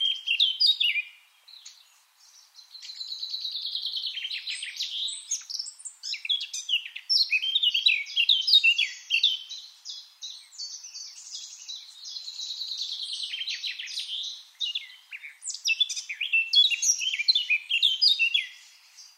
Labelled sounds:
Eurasian Blackcap (Sylvia atricapilla)
- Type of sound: song